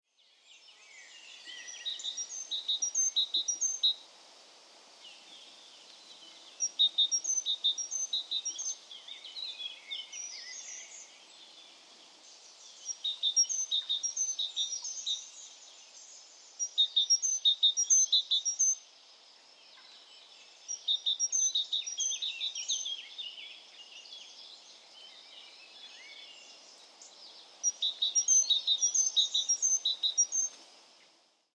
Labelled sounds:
Great Tit (Parus major)
- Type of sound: song
- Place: Ribeiras do Támega, Tamaguelos, Oímbra, Galicia, Spain
- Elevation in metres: 360
- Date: 2022-05-13 16:00